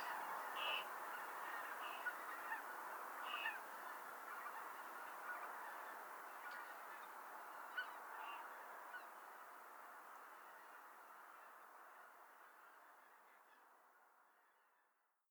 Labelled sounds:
Greater White-fronted Goose (Anser albifrons)
- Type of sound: flight call